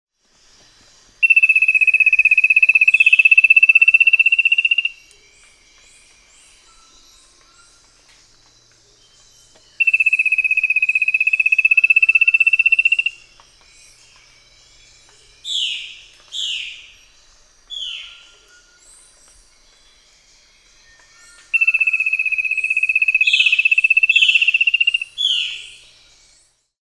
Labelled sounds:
Rufous-capped Antthrush (Formicarius colma)
- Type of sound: song
- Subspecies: nigrifrons
- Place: Yasuní Research Station, Parque Nacional Yasuní, Orellana, Ecuador
- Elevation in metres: 280
- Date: 2011-01-13 7:40